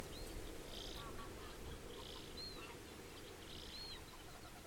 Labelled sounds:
Eurasian Spoonbill (Platalea leucorodia)
- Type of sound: begging call, call
- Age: juvenile
- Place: Stiens, Leeuwarden, Friesland, Netherlands
- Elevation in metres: 0
- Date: 2021-07-17 20:35
- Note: I want to know what makes the sound that is heard three times in this recording. I don't mean the geese or the squeeking sound, rather the rolling rrrrr sound that is not so loud